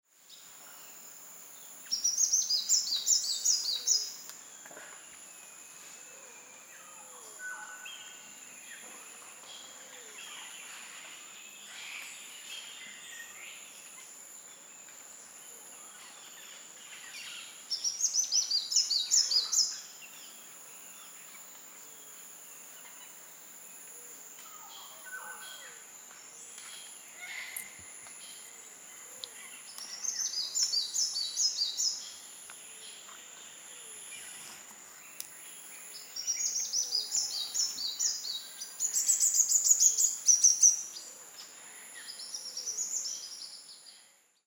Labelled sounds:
Black Sunbird (Leptocoma aspasia)
- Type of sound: call
- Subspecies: aspasia
- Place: Iniok, East Sepik Province, Papua New Guinea
- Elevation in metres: 45
- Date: 2010-06-14 08:30
- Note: Male calling in company with two females at a flowering mistletoe